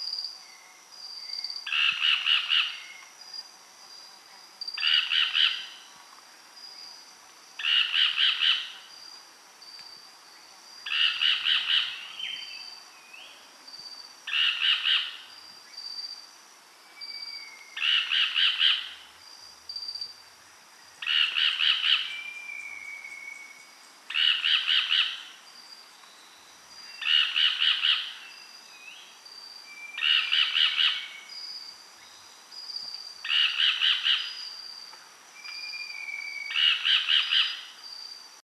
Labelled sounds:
Pernambuco Foliage-gleaner (Automolus lammi)